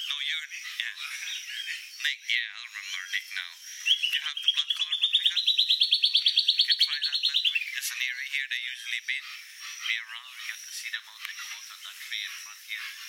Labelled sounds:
Silvered Antbird (Sclateria naevia)
- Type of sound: call